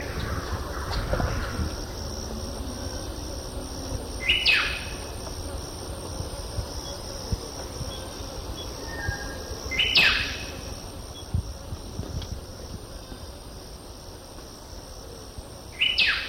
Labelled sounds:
Black-sided Robin (Poecilodryas hypoleuca)
- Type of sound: song
- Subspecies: hermani
- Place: Waropen Atas, Papua, Indonesia
- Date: 2007-05-01 10:20